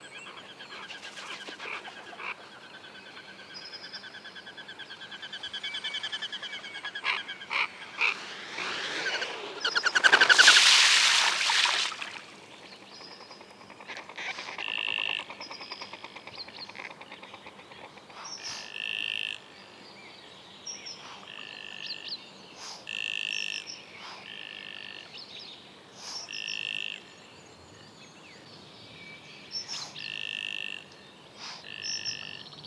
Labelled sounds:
Common Goldeneye (Bucephala clangula)
- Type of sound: call, flight call
- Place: Highland, Scotland, United Kingdom
- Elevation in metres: 240
- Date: 1993-04-11 07:00